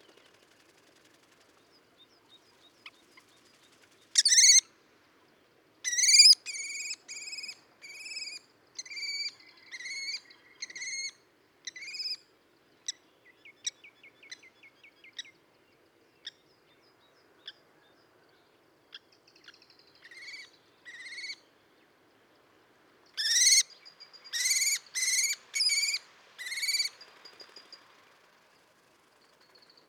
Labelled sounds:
Malagasy Kestrel (Falco newtoni)
- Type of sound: call